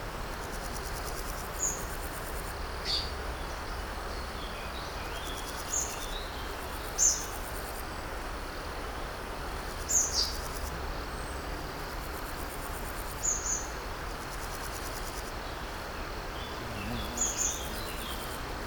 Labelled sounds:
Spotted Flycatcher (Muscicapa striata)